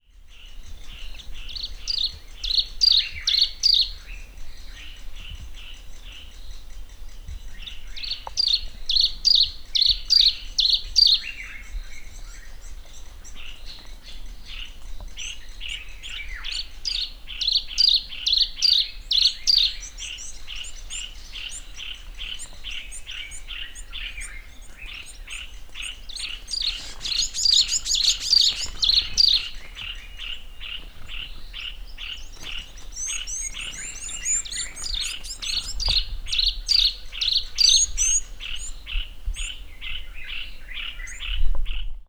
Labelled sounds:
Long-billed Crombec (Sylvietta rufescens)
- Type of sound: song
- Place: Mpala Safari Lodge, South Africa
- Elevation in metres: 360
- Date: 2018-11-11 05:52